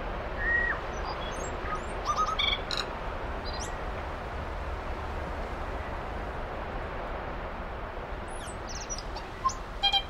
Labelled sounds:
Tui (Prosthemadera novaeseelandiae)
- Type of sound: song